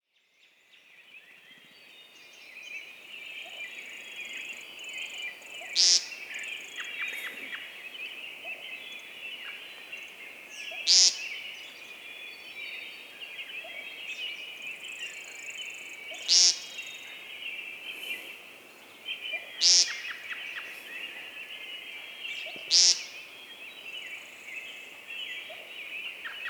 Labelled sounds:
American Woodcock (Scolopax minor)
- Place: Dromore South Clearing, Dromore, Prince Edward Island, Canada
- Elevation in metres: 40
- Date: 2022-05-07 05:15